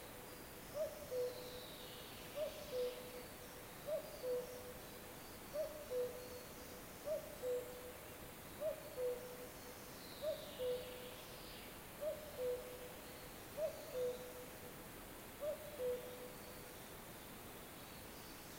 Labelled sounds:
Common Cuckoo (Cuculus canorus)
- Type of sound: song